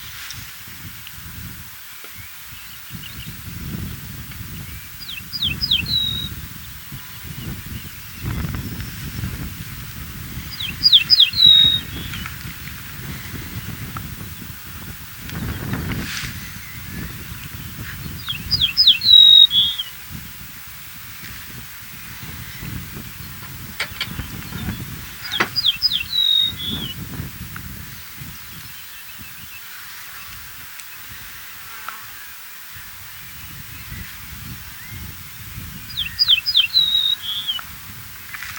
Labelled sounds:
Cretzschmar's Bunting (Emberiza caesia)
- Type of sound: song